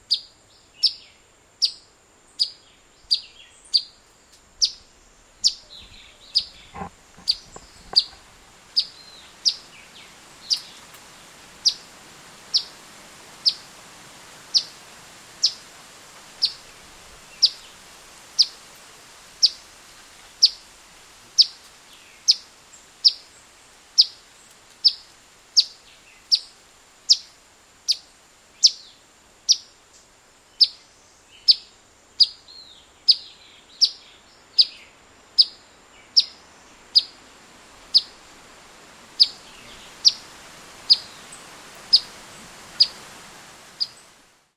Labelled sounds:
Swainson's Warbler (Limnothlypis swainsonii)
- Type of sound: call